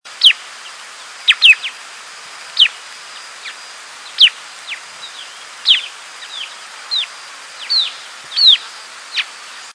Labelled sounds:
Bolivian Blackbird (Oreopsar bolivianus)
- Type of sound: call, song
- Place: Sacaba, Germán Jordán, Departamento de Cochabamba, Bolivia
- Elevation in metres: 2800
- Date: 2000-09-24 10:00
- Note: Calls from one perched bird. Afterwards this bird joined a group